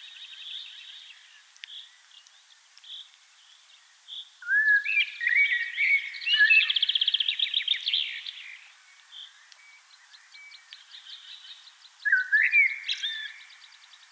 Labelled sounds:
Common Blackbird (Turdus merula)
- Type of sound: song